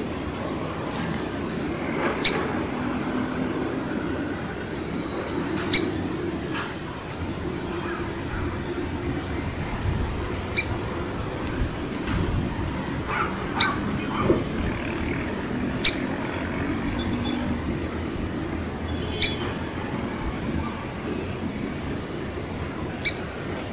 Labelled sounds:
Golden Grosbeak (Pheucticus chrysogaster)
- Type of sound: alarm call